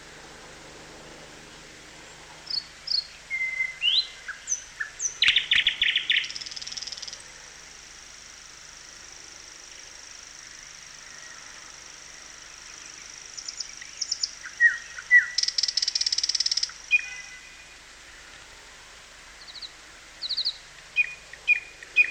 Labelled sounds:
Thrush Nightingale (Luscinia luscinia)
- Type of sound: song